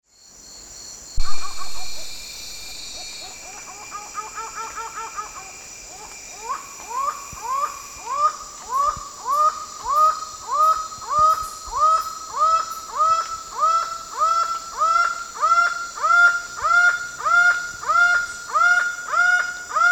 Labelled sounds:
Laughing Falcon (Herpetotheres cachinnans)
- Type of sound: song?
- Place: Pantiacolla Lodge, Madre de Dios, Peru
- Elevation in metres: 450
- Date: 2011-10-09 9:46
- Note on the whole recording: Not seen by me. 2 birds in canopy of terra firme 50 m. from river edge. 2nd bird far off-mic